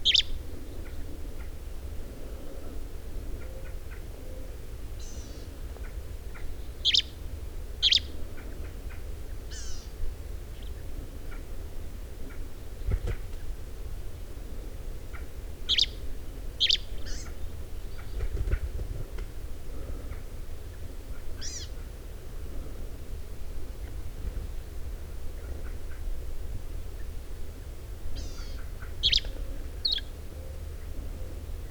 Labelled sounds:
American Grey Flycatcher (Empidonax wrightii)
- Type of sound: song
- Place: Kinney Creek drainage, Pocatello, Bannock County, Idaho, United States
- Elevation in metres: 1569
- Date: 2018-04-29 08:30
- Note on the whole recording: A Grey Flycatcher observed singing atop a juniper. A second Grey Flycatcher was countersinging about 150 meters away. This bird was in a patch of junipers with almost no understory vegetation